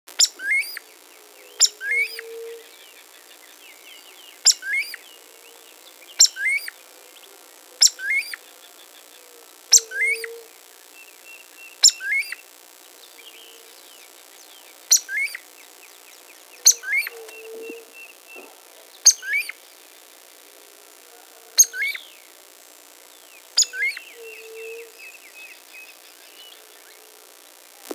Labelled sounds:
Groove-billed Ani (Crotophaga sulcirostris)
- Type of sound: call
- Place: Texas (near Roma), Starr County, Texas, United States
- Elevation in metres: 60
- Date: 2017-03-10 07:49
- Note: maximized volume and 300 hz high pass filter